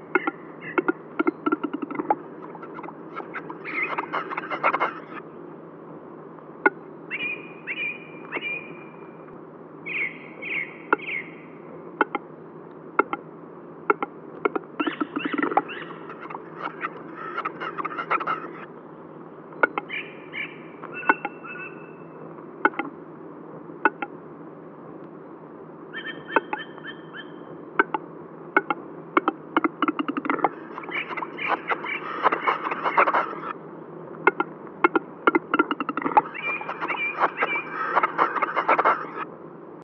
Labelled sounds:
Western Capercaillie (Tetrao urogallus)
- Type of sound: morning lekking